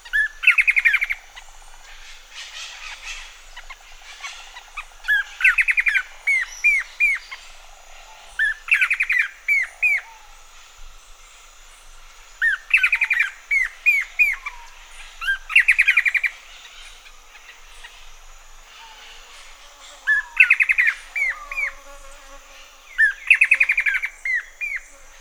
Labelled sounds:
Blackish Antbird (Cercomacroides nigrescens)
- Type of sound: song